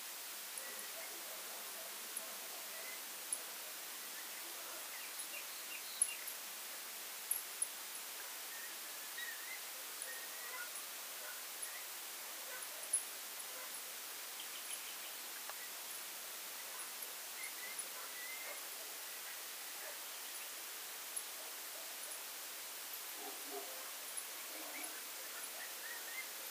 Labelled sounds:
Eurasian Whimbrel (Numenius phaeopus)
- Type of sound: nocturnal flight call